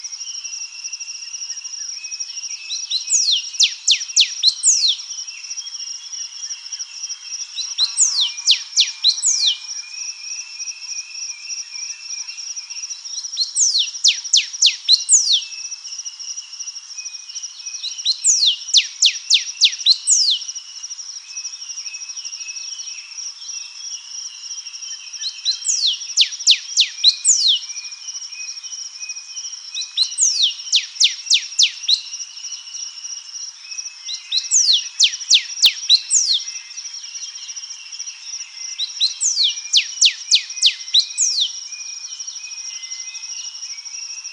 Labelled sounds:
Striped Pipit (Anthus lineiventris)
- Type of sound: song
- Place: Mbatamila, Mecula, Niassa, Mozambique
- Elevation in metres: 550
- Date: 2016-12-09 06:31